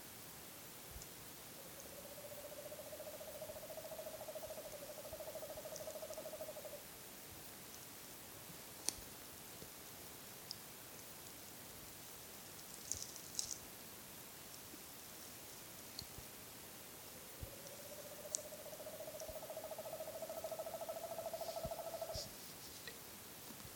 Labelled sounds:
Long-tufted Screech Owl (Megascops sanctaecatarinae)
- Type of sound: song
- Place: Caxias do Sul, Rio Grande do Sul, Brazil
- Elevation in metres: 850
- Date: 2018-07-31 19:30